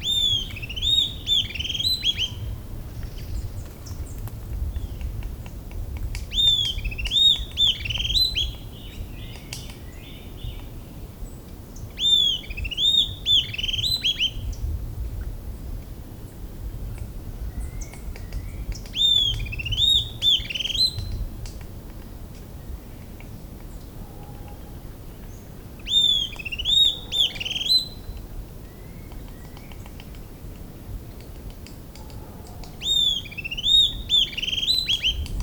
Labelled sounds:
Southern Antpipit (Corythopis delalandi)
- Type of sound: song